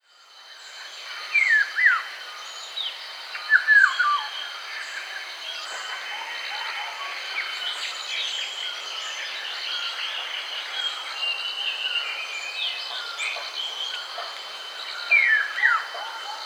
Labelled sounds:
Maroon Oriole (Oriolus traillii)
- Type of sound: call, song
- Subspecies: traillii
- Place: Back to Nature Eco Resort - Pokhara, Kaski, Gandaki Province, Nepal
- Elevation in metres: 1030
- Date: 2023-11-01 07:49